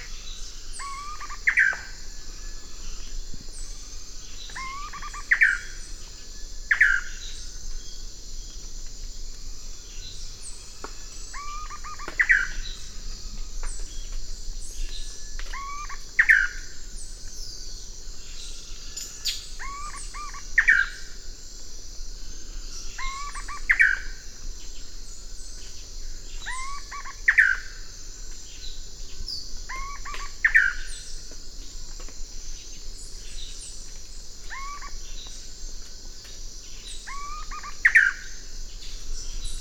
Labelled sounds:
Blue-backed Manakin (Chiroxiphia pareola)
- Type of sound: song